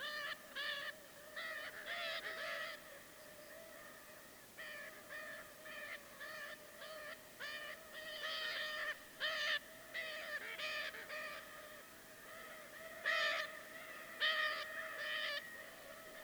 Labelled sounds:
Lear's Macaw (Anodorhynchus leari)
- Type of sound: call